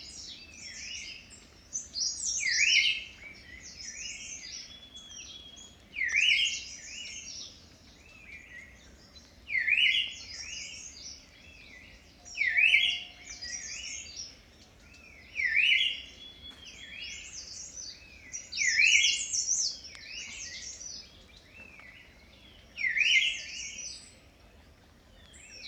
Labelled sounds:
Chestnut-crowned Laughingthrush (Trochalopteron erythrocephalum)
- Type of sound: song